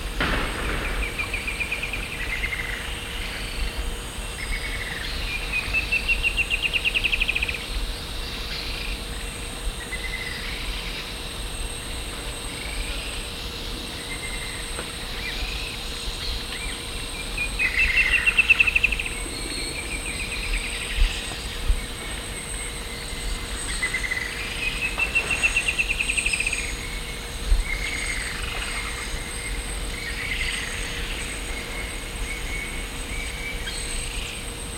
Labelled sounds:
Pygmy Antwren (Myrmotherula brachyura)
- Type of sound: song